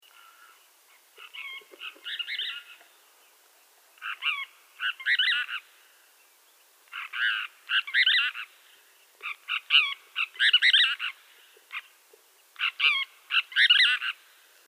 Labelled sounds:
Cassin's Kingbird (Tyrannus vociferans)
- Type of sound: dawn song
- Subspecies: vociferans
- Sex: male
- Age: adult
- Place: Mike's Sky Rancho, Sierra San Pedro Martir, Baja California, Mexico
- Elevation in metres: 1200
- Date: 2021-05-19 05:00
- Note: suddenly shut up, without my clearly having disturbed it, then moved, and I ended up recording No 2 separately